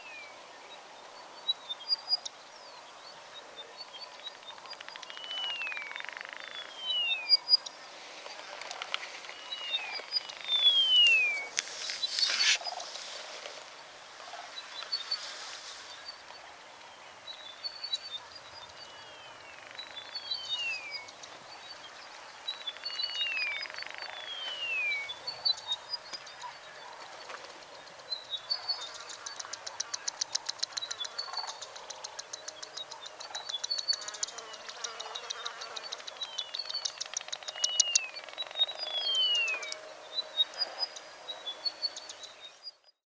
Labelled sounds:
Cape Clapper Lark (Mirafra apiata)
- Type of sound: song